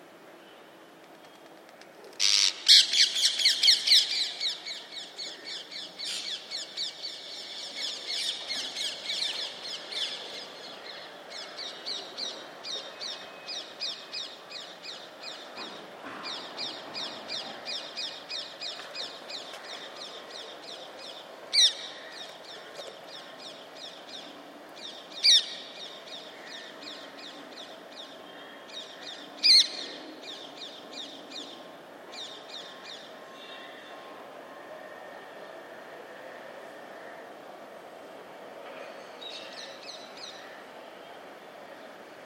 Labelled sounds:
Rose-ringed Parakeet (Psittacula krameri)
- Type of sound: call
- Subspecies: manillensis
- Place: Kothrud, Pune, Maharashtra, India
- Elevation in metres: 600
- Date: 2011-01-18 10:37
- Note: Habitat: Suburban residential. Behavior: Some sitting while some flying away